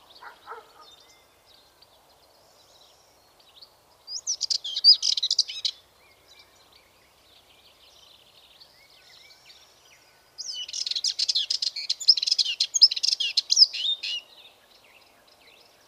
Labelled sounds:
Sardinian Warbler (Curruca melanocephala)
- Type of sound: Song